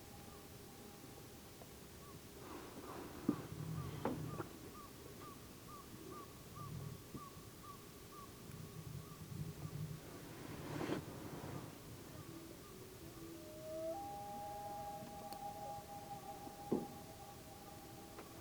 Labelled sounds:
Common Loon (Gavia immer)
- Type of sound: call